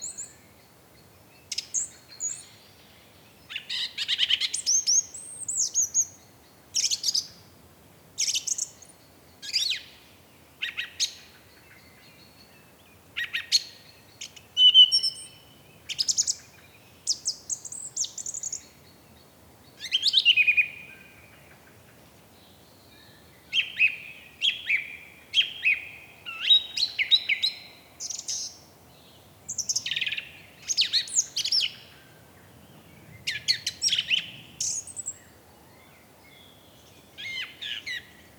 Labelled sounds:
Song Thrush (Turdus philomelos)
- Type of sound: song